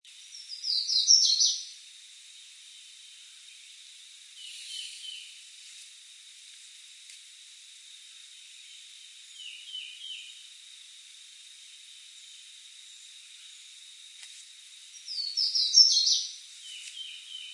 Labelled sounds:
Swainson's Warbler (Limnothlypis swainsonii)
- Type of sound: song
- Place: Century, Escambia County, Florida, United States
- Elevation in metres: 10
- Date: 2016-05-09 07:30